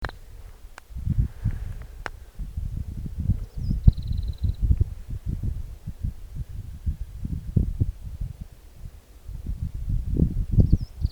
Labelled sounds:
Streaked Scrub Warbler (Scotocerca inquieta)
- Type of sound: song
- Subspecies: buryi
- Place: Abha, Aseer Province, Saudi Arabia
- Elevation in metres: 2600
- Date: 2020-01-04 07:30